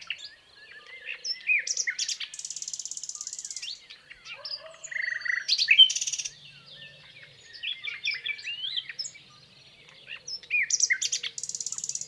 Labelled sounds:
Common Nightingale (Luscinia megarhynchos)
- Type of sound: song